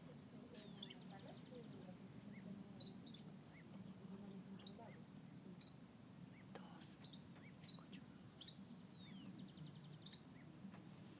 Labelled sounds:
Bogota Rail (Rallus semiplumbeus)
- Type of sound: song